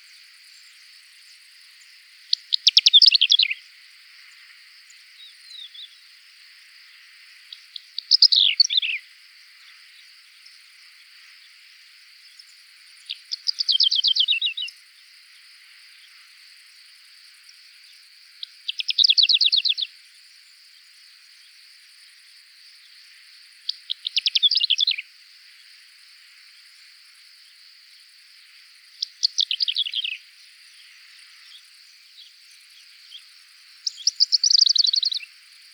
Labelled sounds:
Greater Short-toed Lark (Calandrella brachydactyla)
- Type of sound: song